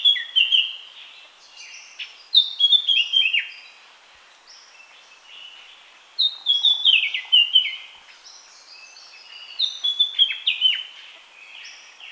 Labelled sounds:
Sharpe's Akalat (Sheppardia sharpei)
- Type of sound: song